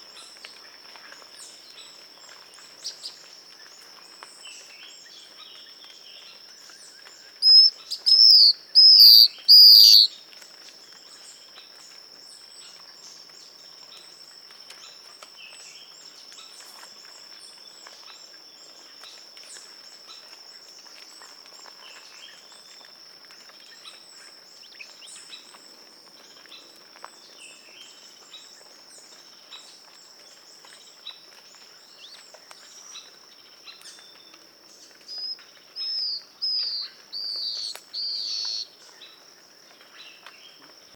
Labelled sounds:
Scaled Antbird (Drymophila squamata)
- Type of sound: song